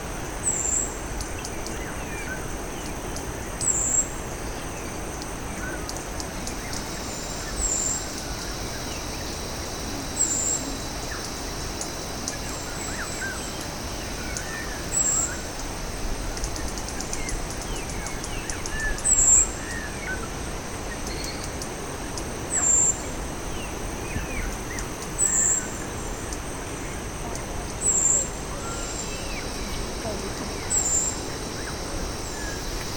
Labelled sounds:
Midget Flowerpecker (Dicaeum aeneum)